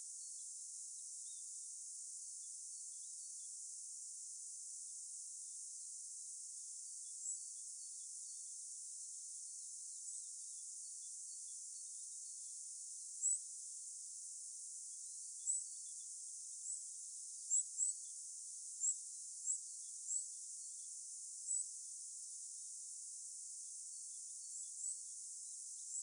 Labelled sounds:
Goldcrest (Regulus regulus)
- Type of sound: call